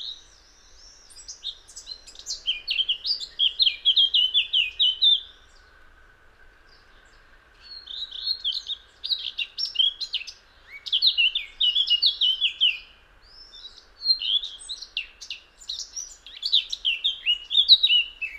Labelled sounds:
Eurasian Blackcap (Sylvia atricapilla)
- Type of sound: song